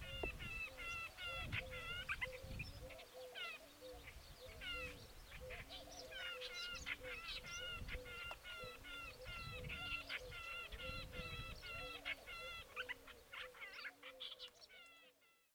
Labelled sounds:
Basra Reed Warbler (Acrocephalus griseldis)
- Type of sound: song